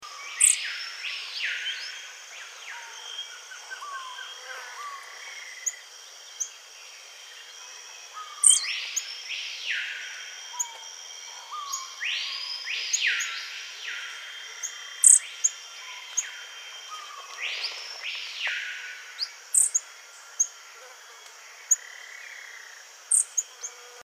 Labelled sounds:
Black-faced Dacnis (Dacnis lineata)
- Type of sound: call
- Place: Cristalino Jungle Lodge, MT, Brazil
- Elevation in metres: 250
- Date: 2009-10-02 07:30
- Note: two different calls types, from a male bird in the canopy. Recorded from the canopy tower